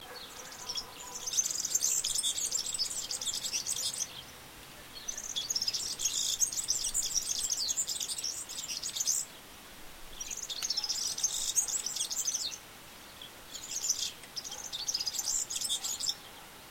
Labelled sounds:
European Serin (Serinus serinus)
- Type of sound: Song
- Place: Fontenebro, Collado Villalba, Madrid, Spain
- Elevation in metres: 980
- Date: 2009-03-22 10:00
- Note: Song strophes are often longer